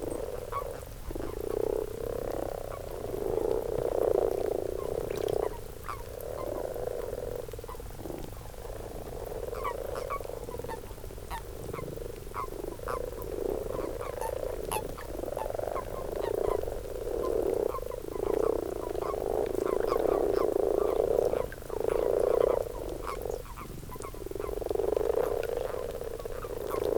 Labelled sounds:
Common Frog (Rana temporaria)
- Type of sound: advertisement call